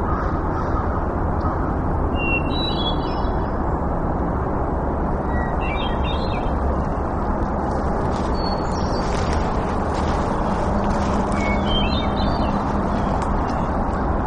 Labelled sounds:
Hermit Thrush (Catharus guttatus)
- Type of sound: song